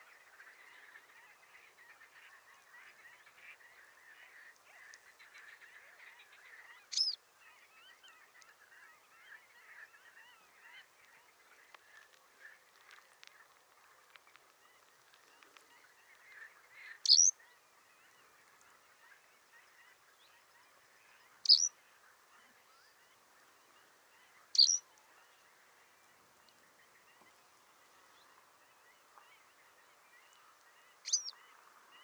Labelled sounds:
Western Yellow Wagtail (Motacilla flava)
- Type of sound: song